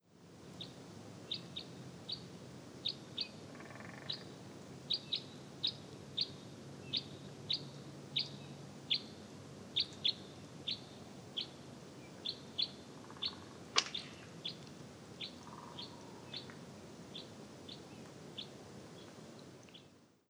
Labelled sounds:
Red Crossbill (Loxia curvirostra)
- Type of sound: flight call
- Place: Överrödå, Umeå, Västerbottens län, Sweden
- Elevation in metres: 280
- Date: 2022-01-22 08:00